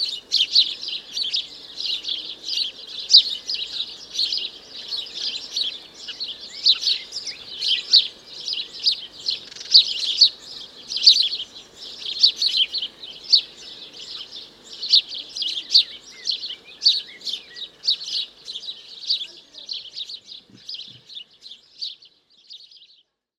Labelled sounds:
House Sparrow (Passer domesticus)